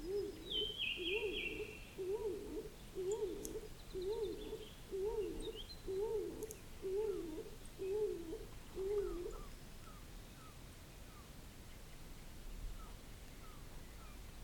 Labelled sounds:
Stock Dove (Columba oenas)
- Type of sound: song